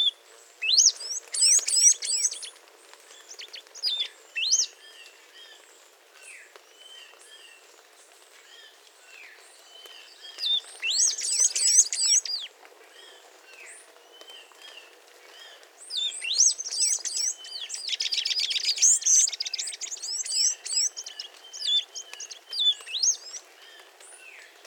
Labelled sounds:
Black-spectacled Brushfinch (Atlapetes melanopsis)